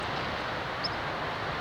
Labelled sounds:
Black Redstart (Phoenicurus ochruros)
- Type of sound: nocturnal flight call
- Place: Cost ar Reun, Ouessant, Finistère, Bretagne, France
- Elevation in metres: 20
- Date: 2019-09-23 01:00